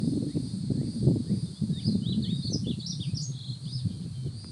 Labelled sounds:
Painted Bunting (Passerina ciris)
- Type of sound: song
- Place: Rabbit Road, Montgomery County, Alabama, United States
- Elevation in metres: 50
- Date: 2015-06-21 09:30